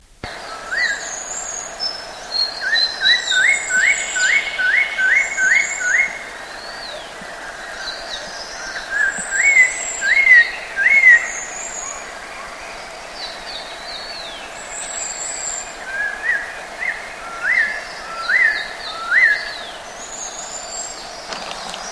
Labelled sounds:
Chestnut-hooded Laughingthrush (Pterorhinus treacheri)
- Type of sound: song
- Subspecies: treacheri
- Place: Sabah; Mt. Kinabalu National Park, Malaysia
- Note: Previously published on AVoCet as AV5156. Certainty: 100%. ID determined by: not specifically indicated; recordist normally sees birds recorded and indicates if any question; matches XC cuts. GPS: estimate from Google Earth. Recorded July 1989 narration sounds fast